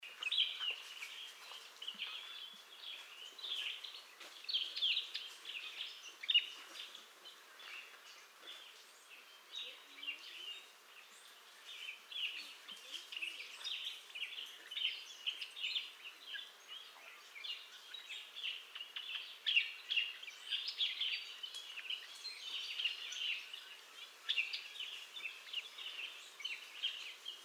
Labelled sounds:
Grey Silky-flycatcher (Ptiliogonys cinereus)
- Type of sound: call
- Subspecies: otofuscus
- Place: Arroyo La Aduana, Álamos, Sonora, Mexico
- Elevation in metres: 600
- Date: 2016-03-20 10:51
- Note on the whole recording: interval altered at 1:50; about 25 birds feeding in fruiting trees